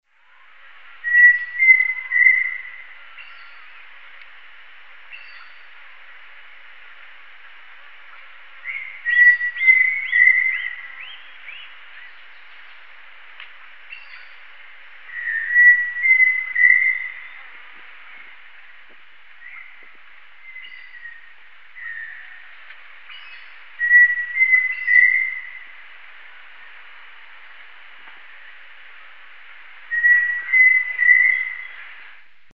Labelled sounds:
Pheasant Cuckoo (Dromococcyx phasianellus)
- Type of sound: song
- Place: Chapada do Guimaraes, Mato Grosso, Brazil
- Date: 1992-09-12